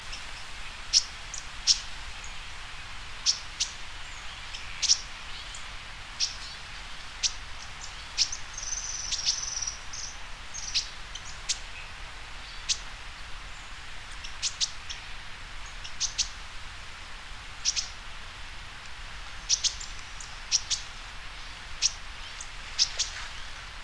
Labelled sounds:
Grey-throated Warbling Finch (Microspingus cabanisi)
- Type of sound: call
- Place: Sao Francisco de Paula, Rio Grande do Sul, Brazil
- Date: 2005-08-05 09:30
- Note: ID certainty 100%. (Archiv. tape 381 side A track 6 seq. A)